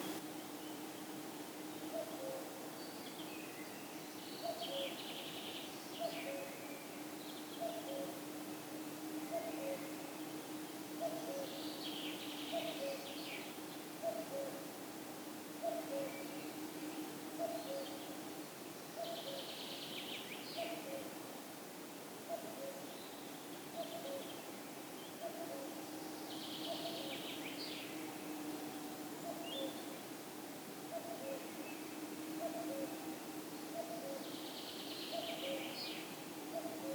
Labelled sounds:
Common Cuckoo (Cuculus canorus)
- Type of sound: song
- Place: Siebentischwald, Augsburg, Bavarian Swabia, Bavaria -weLAGERÄ-kl.tan2, Germany
- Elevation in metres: 500
- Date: 2016-05-08 10:00